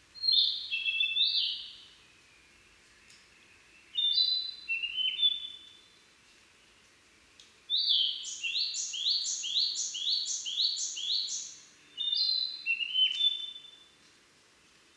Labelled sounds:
Narcissus Flycatcher (Ficedula narcissina)